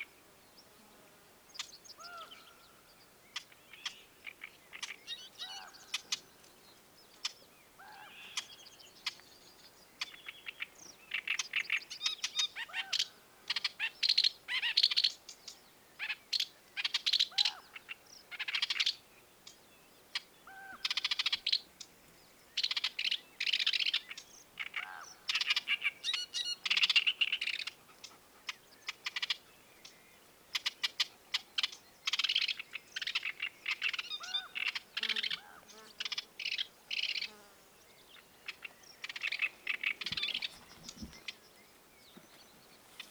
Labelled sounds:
Sedge Warbler (Acrocephalus schoenobaenus)